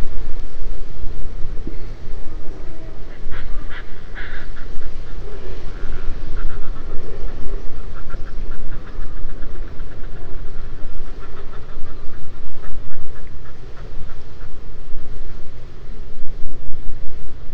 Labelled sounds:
Northern Fulmar (Fulmarus glacialis)
- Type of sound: call
- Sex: female, male
- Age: adult
- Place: Tory Island, County Donegal, County Donegal, Ireland
- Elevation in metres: 10
- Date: 2023-06-17 08:30